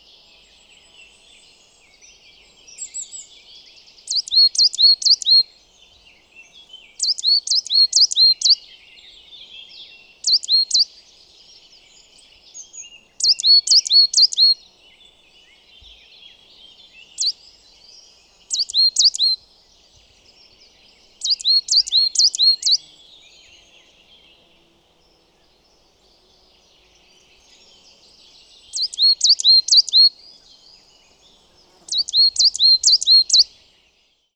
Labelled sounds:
Coal Tit (Periparus ater)
- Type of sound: song